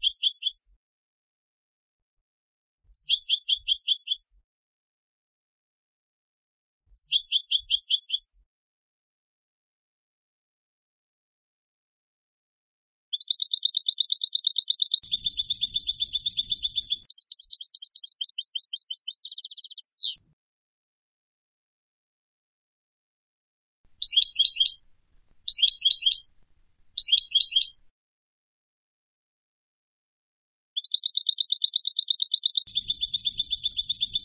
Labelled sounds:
European Goldfinch (Carduelis carduelis)
- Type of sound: song